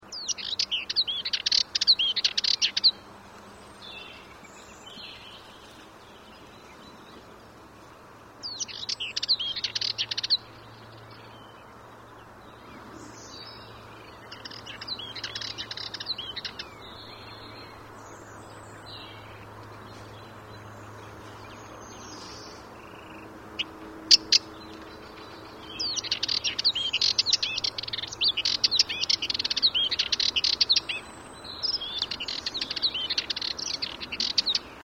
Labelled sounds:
Sardinian Warbler (Curruca melanocephala)
- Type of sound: call, song
- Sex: male
- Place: Torrent del Castell, PN.Montserrat, Spain
- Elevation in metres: 440
- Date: 2017-03-19 12:00